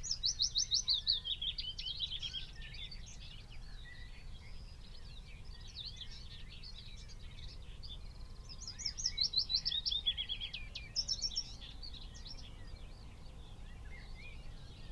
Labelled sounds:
Willow Warbler (Phylloscopus trochilus)
- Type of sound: song